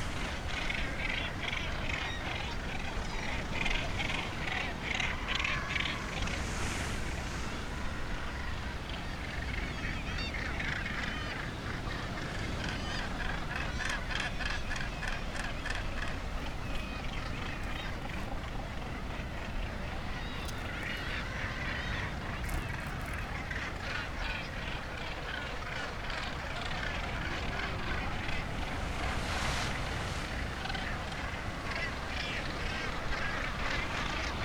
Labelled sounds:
Northern Gannet (Morus bassanus)